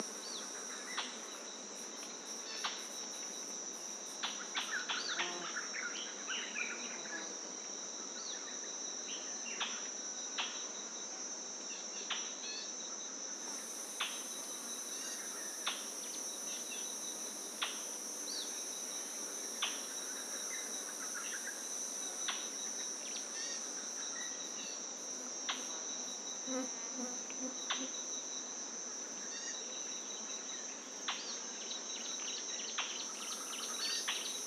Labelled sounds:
Western Nicator (Nicator chloris)
- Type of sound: call
- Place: Ngogo Research Camp, Kibale National Park, Kabarole, Western Region, Uganda
- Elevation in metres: 1400
- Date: 2013-03-02 09:30